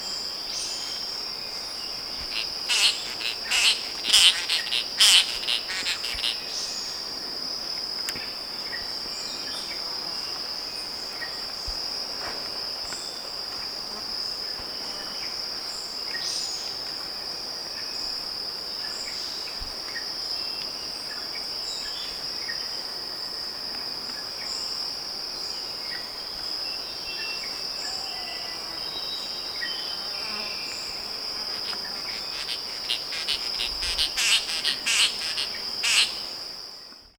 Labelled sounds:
Masked Tityra (Tityra semifasciata)
- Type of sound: call